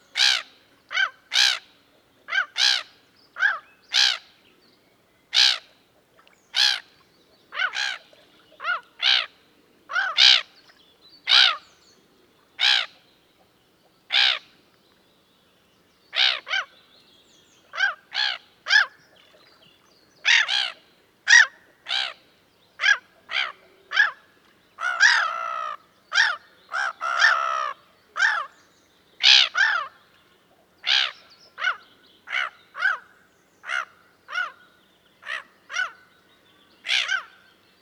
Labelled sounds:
Black-headed Gull (Chroicocephalus ridibundus)
- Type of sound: song